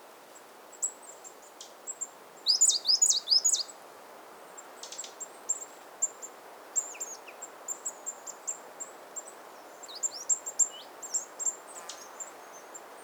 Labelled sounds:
Coal Tit (Periparus ater)